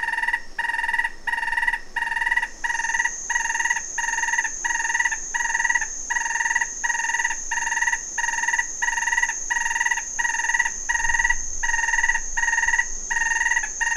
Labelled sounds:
Tatama Tapaculo (Scytalopus alvarezlopezi)
- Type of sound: song